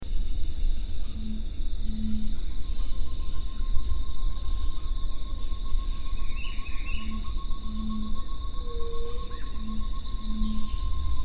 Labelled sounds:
Red-ruffed Fruitcrow (Pyroderus scutatus)
- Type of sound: song
- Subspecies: scutatus
- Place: Forestal Belga (Cruce Caballero), San Pedro, Misiones, Argentina
- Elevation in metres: 420
- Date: 2019-10-13 10:00
- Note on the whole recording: BLL520-03 "AVES ARGENTINAS/AOP Inventario Fauna"